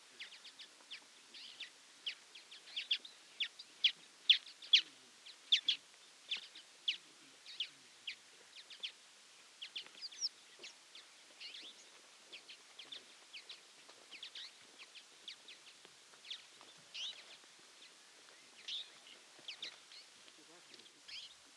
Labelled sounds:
Twite (Linaria flavirostris)
- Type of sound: flight call, nocturnal flight call
- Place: Chandmani, Khovd, Mongolia
- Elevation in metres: 3200
- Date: 2022-08-26 06:00